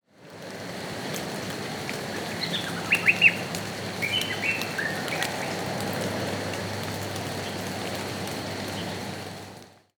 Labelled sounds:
Mangrove Honeyeater (Gavicalis fasciogularis)
- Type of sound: song
- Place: Coral Sea, Mackay Regional, Queensland, Australia
- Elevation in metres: 0
- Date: 2022-02-13 08:00